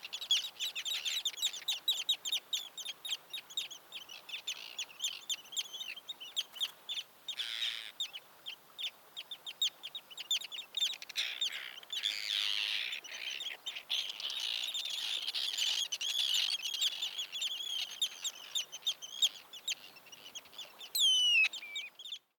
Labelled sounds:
Arctic Tern (Sterna paradisaea)